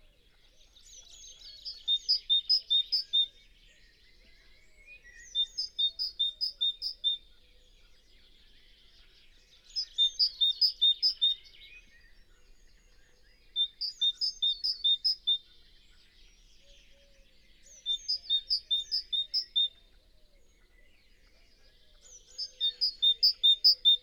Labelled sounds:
Great Tit (Parus major)
- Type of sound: song